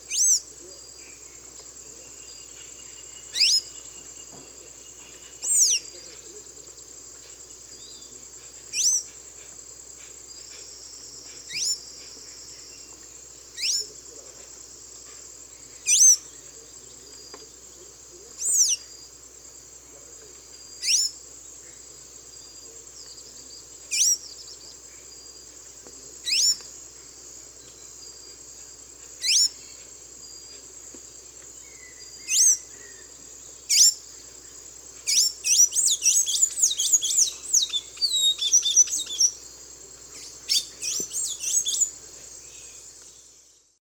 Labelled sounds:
Blue-grey Tanager (Thraupis episcopus)